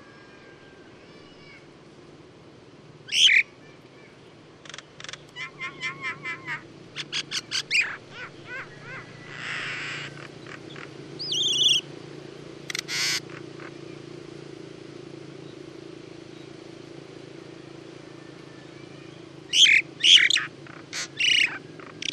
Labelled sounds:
Common Myna (Acridotheres tristis)
- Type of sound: call